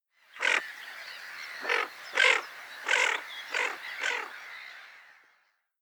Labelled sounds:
Common Pochard (Aythya ferina)
- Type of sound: call, flight call
- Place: Rieselfelder, Münster, Nordrhein-Westfalen, Germany
- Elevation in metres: 50
- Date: 2017-05-07 13:06